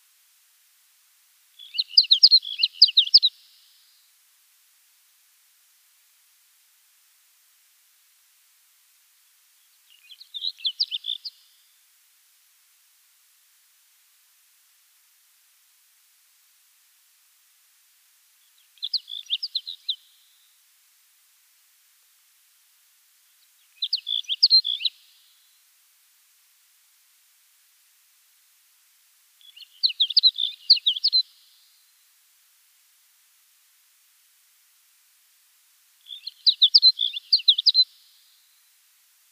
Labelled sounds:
Bell's Sparrow (Artemisiospiza belli)